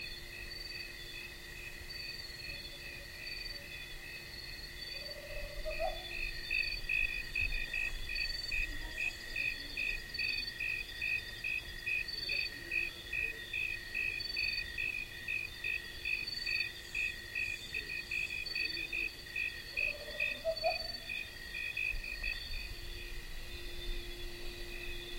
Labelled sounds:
Tropical Screech Owl (Megascops choliba)
- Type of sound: song
- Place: Ocaña, Agua de la Virgen, Cerro de la virgen, Norte de Santander, Colombia
- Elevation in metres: 1600
- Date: 2005-07-28 21:58